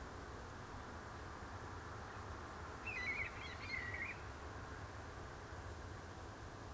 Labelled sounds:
European Golden Plover (Pluvialis apricaria)
- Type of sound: call, flight call, nocturnal flight call
- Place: Arrondissement de la Rochelle (near Saint-Xandre), Charente-Maritime, Nouvelle-Aquitaine, France
- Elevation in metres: 20
- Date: 2023-11-25 19:35